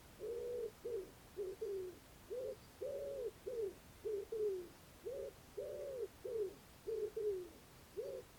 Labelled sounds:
Common Wood Pigeon (Columba palumbus)
- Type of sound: song
- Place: Fay-aux-Loges, Loiret, Centre-Val de Loire, France
- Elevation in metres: 110
- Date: 2019-07-18 05:55